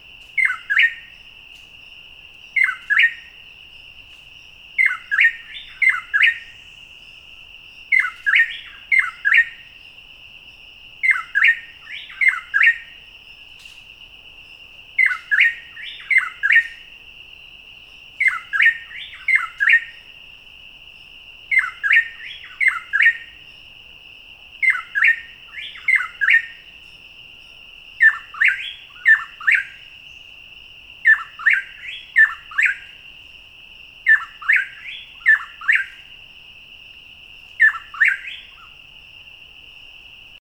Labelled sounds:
Rosy Thrush-tanager (Rhodinocichla rosea)
- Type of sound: song